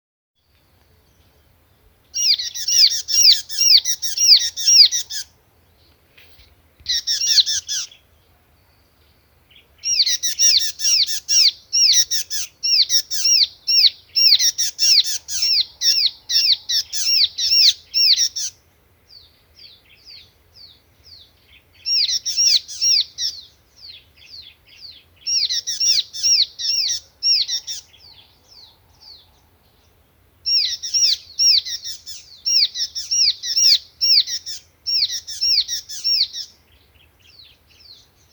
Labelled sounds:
Red-capped Forest Warbler (Artisornis metopias)
- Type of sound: duet
- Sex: female, male
- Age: adult
- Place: Gologolo, Korogwe Rural, Tanga Region, Tanzania
- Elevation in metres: 2000
- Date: 2021-09-29 15:30